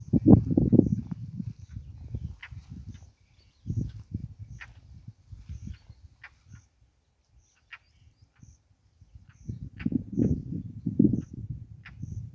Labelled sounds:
European Roller (Coracias garrulus)
- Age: adult
- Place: kikatiti, Meru, Arusha Region, Tanzania
- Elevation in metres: 1000
- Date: 2021-01-25 16:30